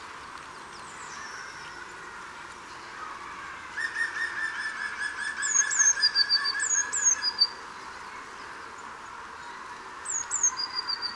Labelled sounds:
Eurasian Blue Tit (Cyanistes caeruleus)
- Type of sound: song